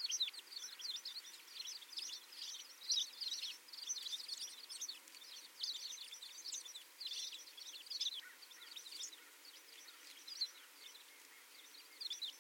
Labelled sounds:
American Tree Sparrow (Spizelloides arborea)